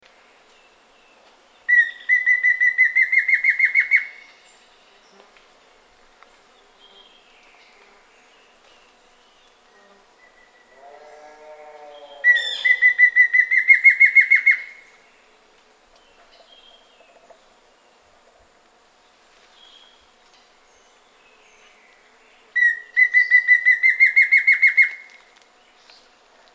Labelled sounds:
Mayan Antthrush (Formicarius moniliger)
- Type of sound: song
- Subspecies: moniliger
- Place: 4 km southwest of La Joya de Santa María, Oaxaca, Mexico
- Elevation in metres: 190
- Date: 2015-04-01 15:50